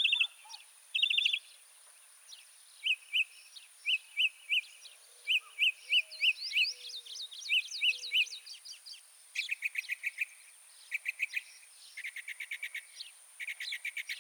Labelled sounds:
Northern Mockingbird (Mimus polyglottos)
- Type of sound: song